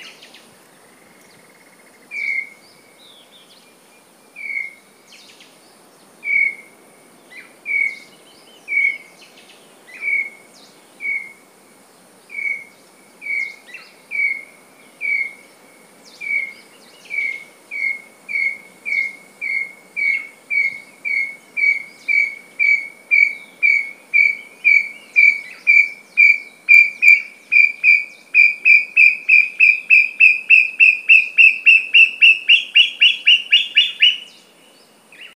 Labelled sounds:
Brown Tinamou (Crypturellus obsoletus)
- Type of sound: song